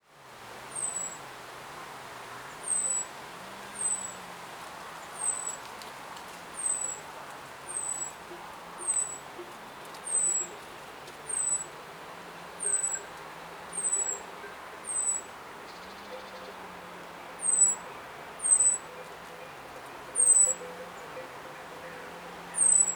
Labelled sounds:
European Robin (Erithacus rubecula)
- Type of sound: alarm call, call
- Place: Gemeinde Meiningen (near Meiningen), Feldkirch District, Vorarlberg, Austria
- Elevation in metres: 420
- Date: 2021-10-30 09:00